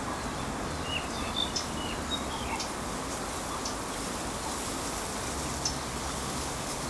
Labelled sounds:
Dusky Warbler (Phylloscopus fuscatus)
- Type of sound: call
- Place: Benchakitti Park (near Bangkok), Khlong Toei, Krung Thep Maha Nakhon, Thailand
- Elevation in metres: 0
- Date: 2023-11-21 13:05